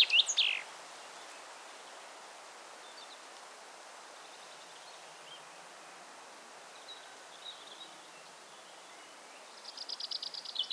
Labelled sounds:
Common Chaffinch (Fringilla coelebs)
- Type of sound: song